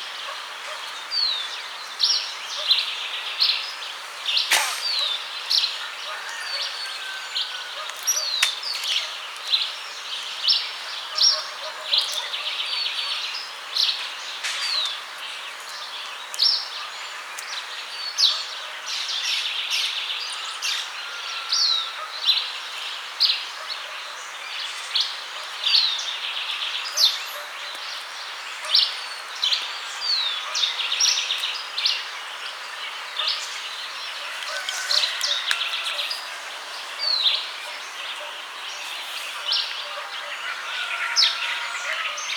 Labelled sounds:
Yellow-green Vireo (Vireo flavoviridis)
- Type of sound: song